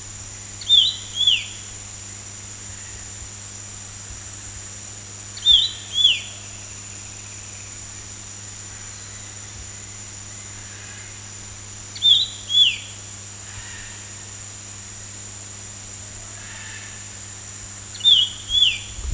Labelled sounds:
Ringed Antpipit (Corythopis torquatus)
- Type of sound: call
- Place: Cocha Cashu Biological Station, Manu National Park, Peru
- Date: 2001-08-18
- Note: four bursts of disyllabic call/song. Habitat: Evergreen lowland forest, Flood plain forest. Ref: CC3A244